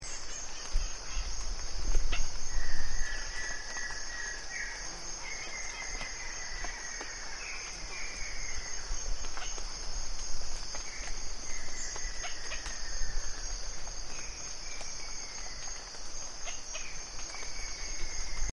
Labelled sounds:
Cabanis's Spinetail (Synallaxis cabanisi)
- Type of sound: song
- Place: Manu Learning Center, Madre de Dios, Peru
- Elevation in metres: 500
- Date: 2011-06-22 07:05
- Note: Periodic hiccup-like notes given from birds skulking and foraging on the ground. 1 km from the lodge grounds in Guadua bamboo growth